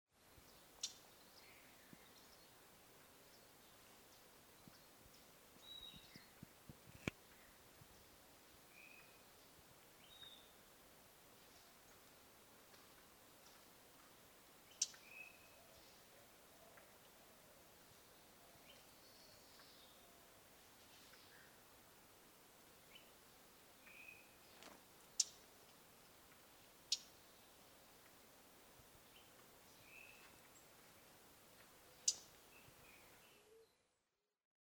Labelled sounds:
Common Yellowthroat (Geothlypis trichas)
- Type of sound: call
- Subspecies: chryseola
- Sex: male
- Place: Empire Gulch, Pima County, Arizona, United States
- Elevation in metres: 1300
- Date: 2011-05-31 07:24
- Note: From male